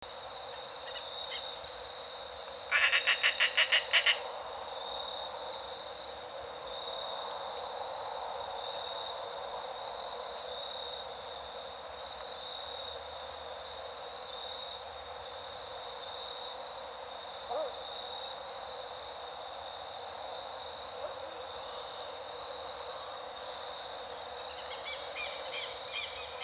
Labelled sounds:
Snail Kite (Rostrhamus sociabilis)
- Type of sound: call
- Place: Três Lagoas, Três Lagoas, Mato Grosso do Sul, Brazil
- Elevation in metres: 320
- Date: 2019-07-25 05:30